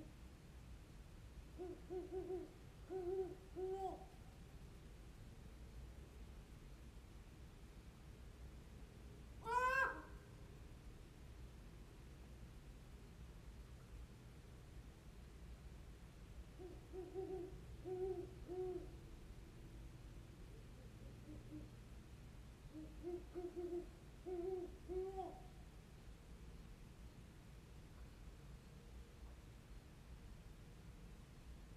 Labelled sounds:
Great Horned Owl (Bubo virginianus)
- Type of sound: call